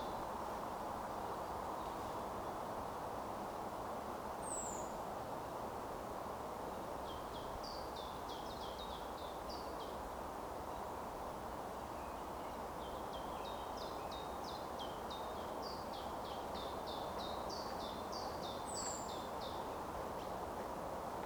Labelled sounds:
Common Blackbird (Turdus merula)
- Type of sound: alarm to A. nisus